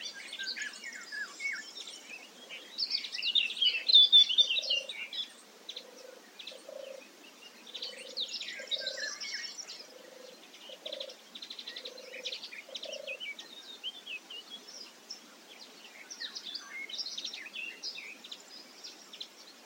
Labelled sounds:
European Turtle Dove (Streptopelia turtur)
- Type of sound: song